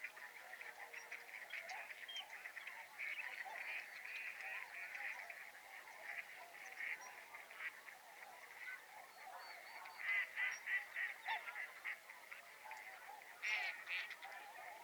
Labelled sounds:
Mallard (Anas platyrhynchos)
- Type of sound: call